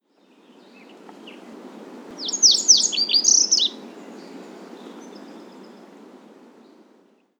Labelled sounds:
American Yellow Warbler (Setophaga aestiva)
- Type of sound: song
- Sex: male
- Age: adult
- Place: Coon Creek Trail, Montana de Oro State Park, California, United States
- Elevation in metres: 50
- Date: 2021-05-02 10:42